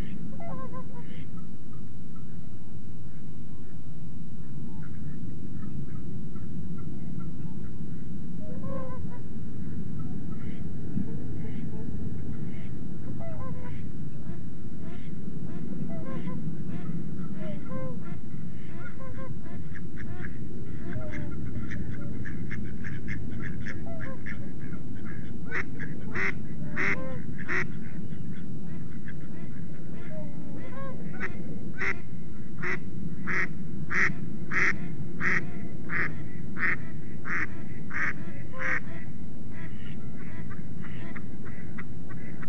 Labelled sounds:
Mallard (Anas platyrhynchos)
- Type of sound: call